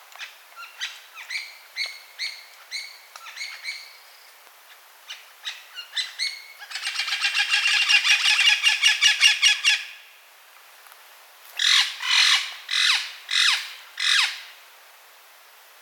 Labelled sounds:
Hispaniolan Amazon (Amazona ventralis)
- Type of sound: call